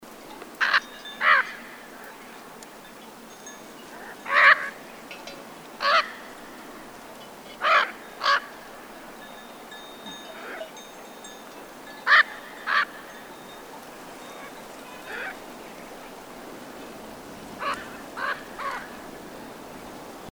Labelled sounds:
Lear's Macaw (Anodorhynchus leari)
- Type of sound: call
- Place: Fazenda Toureiro, Jeremoabo, Bahia, Brazil
- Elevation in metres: 320
- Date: 2001-11-17 15:58
- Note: farmland in caatinga